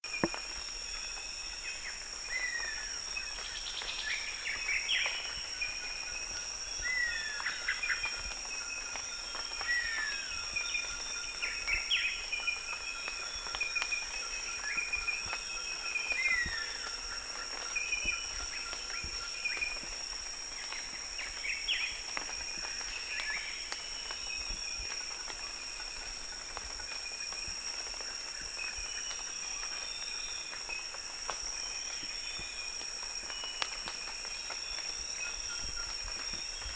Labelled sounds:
Buff-spotted Woodpecker (Pardipicus nivosus)
- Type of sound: call
- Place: Ankasa Game Reserve, Ghana
- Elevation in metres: 80
- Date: 2013-09-13 07:50